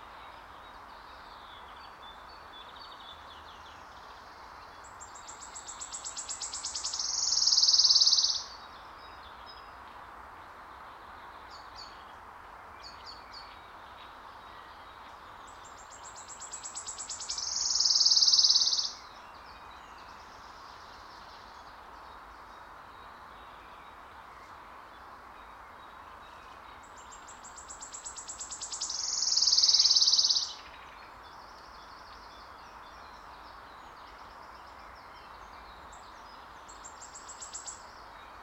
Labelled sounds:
Wood Warbler (Phylloscopus sibilatrix)
- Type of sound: song